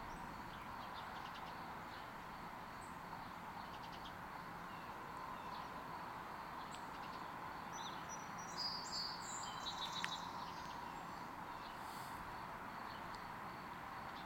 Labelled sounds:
Song Sparrow (Melospiza melodia)
- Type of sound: song